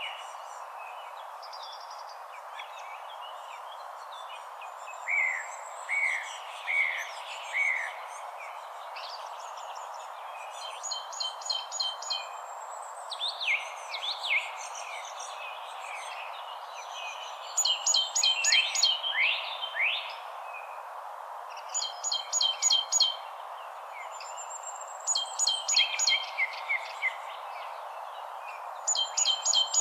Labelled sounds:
Great Tit (Parus major)